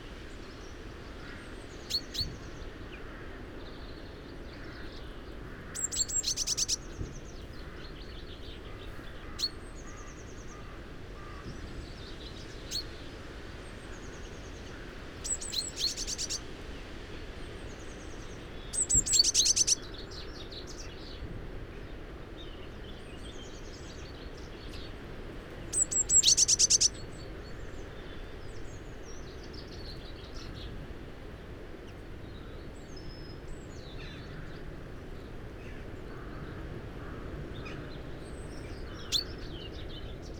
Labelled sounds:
Eurasian Blue Tit (Cyanistes caeruleus)
- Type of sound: call